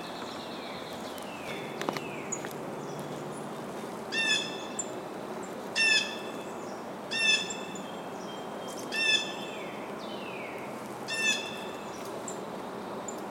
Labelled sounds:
Blue Jay (Cyanocitta cristata)
- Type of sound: song